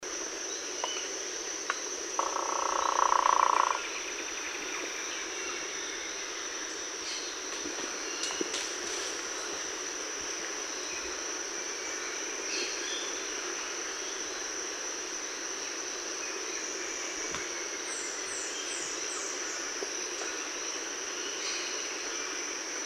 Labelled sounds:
Rufous-headed Woodpecker (Celeus spectabilis)
- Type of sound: drumming
- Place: Villa Carmen Research Station, Peru
- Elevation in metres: 500
- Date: 2018-05-26 07:50